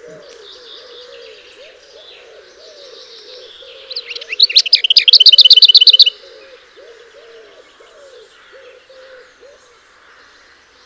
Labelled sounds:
Lesser Whitethroat (Curruca curruca)